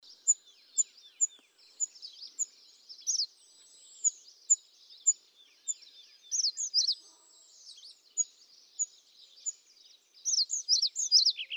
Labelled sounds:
Olive-backed Pipit (Anthus hodgsoni)
- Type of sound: call, song
- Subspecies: yunnanensis
- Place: Terkhiin Tsagaan Nuur, Mongolia
- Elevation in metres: 2100
- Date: 2013-06-05 05:14